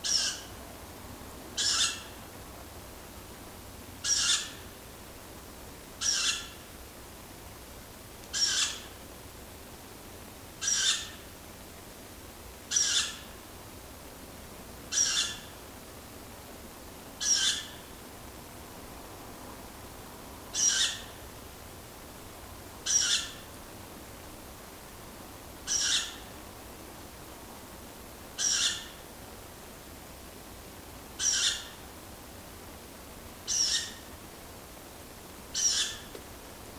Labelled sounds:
Tawny Owl (Strix aluco)
- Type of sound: begging call